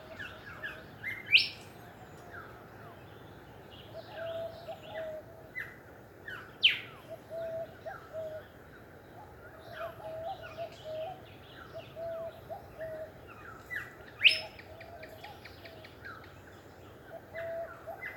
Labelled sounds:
Mangrove Golden Whistler (Pachycephala melanura)
- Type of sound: dawn song